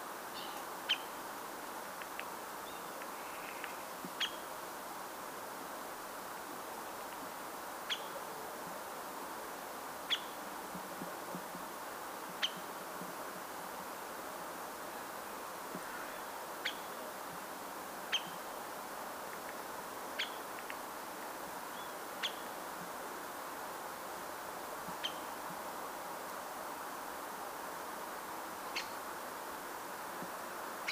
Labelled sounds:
Syrian Woodpecker (Dendrocopos syriacus)
- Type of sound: call